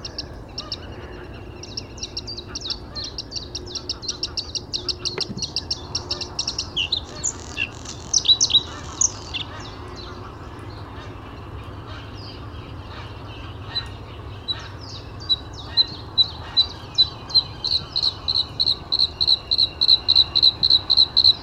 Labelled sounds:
Bluethroat (Luscinia svecica)
- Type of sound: song